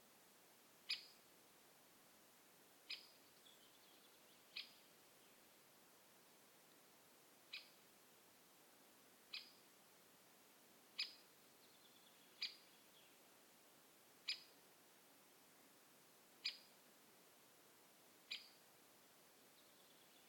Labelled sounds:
Great Spotted Woodpecker (Dendrocopos major)
- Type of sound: call
- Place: Gmina Stary Sącz (near Przysietnica), Nowy Sącz County, Lesser Poland Voivodeship, Poland
- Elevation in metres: 600
- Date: 2022-05-03 11:00